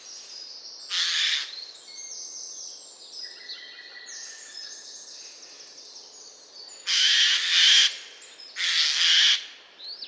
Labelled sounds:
Eurasian Jay (Garrulus glandarius)
- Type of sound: call
- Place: Ville-d'Avray, Hauts-de-Seine, Île-de-France, France
- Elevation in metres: 130
- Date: 2020-04-04 07:00